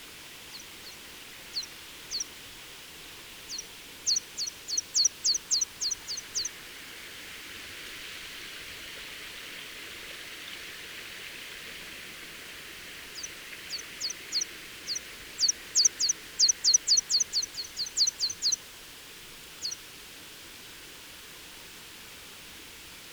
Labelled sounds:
Water Pipit (Anthus spinoletta)